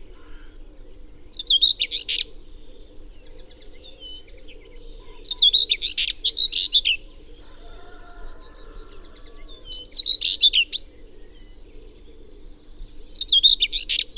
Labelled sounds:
Common Whitethroat (Curruca communis)
- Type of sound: song